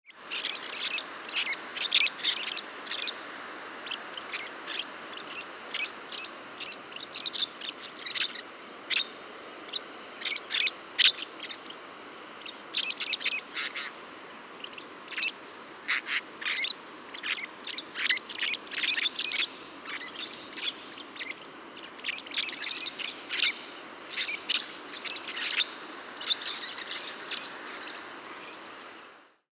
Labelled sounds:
White-crowned Parrot (Pionus senilis)
- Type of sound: call
- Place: Volcán lakes area, Panama
- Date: 2015-03-01 7:00